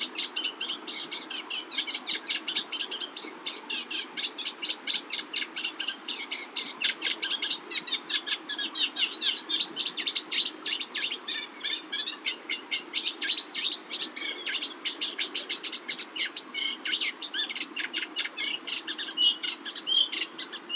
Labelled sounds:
Eurasian Reed Warbler (Acrocephalus scirpaceus)
- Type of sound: song